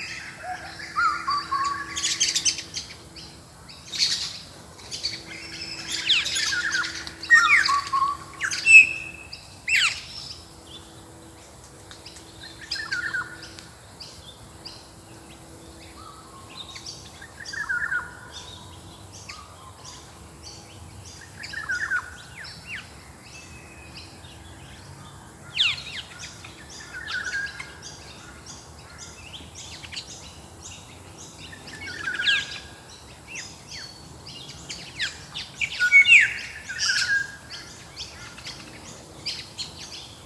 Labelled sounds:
Australasian Figbird (Sphecotheres vieilloti)
- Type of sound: song